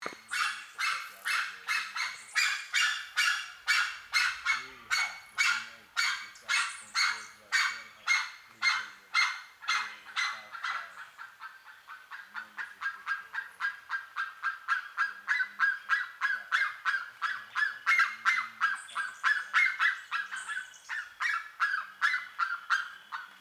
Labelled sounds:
Band-tailed Guan (Penelope argyrotis)
- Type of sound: call
- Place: RNA El Dorado, Sierra de Santa Marta, Magdalena, Colombia
- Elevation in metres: 2000
- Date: 2019-10-18 17:30
- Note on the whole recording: About 10m away in cloud forest. Group of around 20+ birds calling back and forth before dark